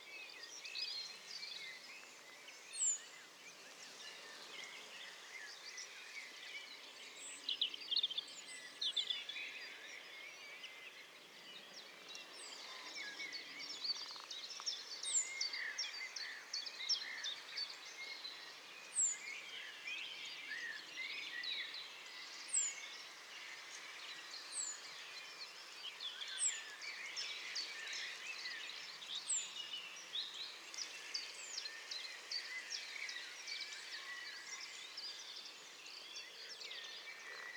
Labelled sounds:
Cirl Bunting (Emberiza cirlus)